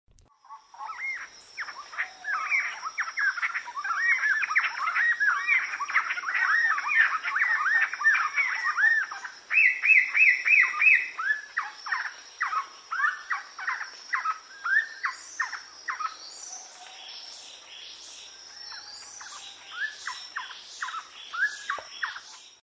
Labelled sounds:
Rufous-backed Wren (Campylorhynchus capistratus)
- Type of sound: song
- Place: Managua, Nicaragua
- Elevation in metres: 0
- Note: different song types